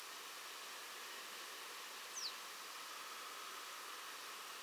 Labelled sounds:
Common Reed Bunting (Emberiza schoeniclus)
- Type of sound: nocturnal flight call
- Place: Plaça Vila VNG - Catalunya, Spain
- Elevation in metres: 20
- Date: 2021-11-09 07:01